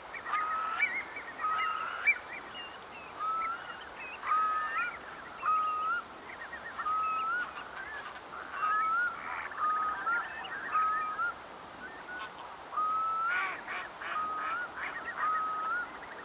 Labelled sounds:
Eurasian Curlew (Numenius arquata)
- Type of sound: call